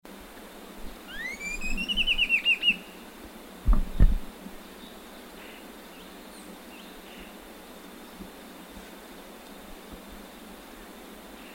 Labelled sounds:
Green-backed Becard (Pachyramphus viridis)
- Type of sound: song
- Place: APA Capivari Monos, São Paulo, SP, Brazil
- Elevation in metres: 700
- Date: 2010-09-20 07:00